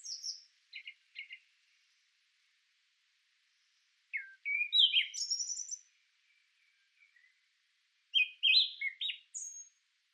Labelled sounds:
Japanese Thrush (Turdus cardis)
- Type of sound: song